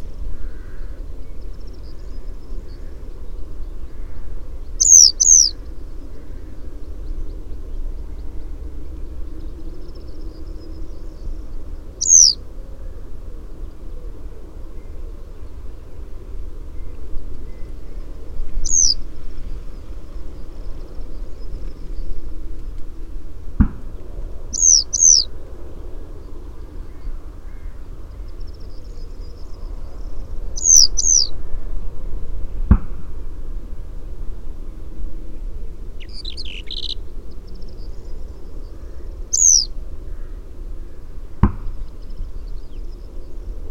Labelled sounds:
Western Yellow Wagtail (Motacilla flava)
- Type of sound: call